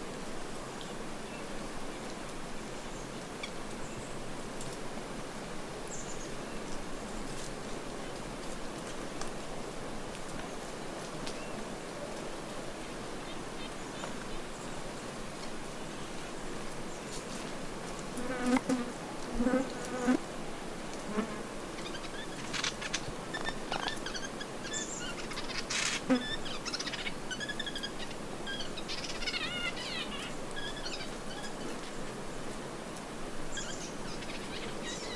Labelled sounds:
Red-breasted Nuthatch (Sitta canadensis)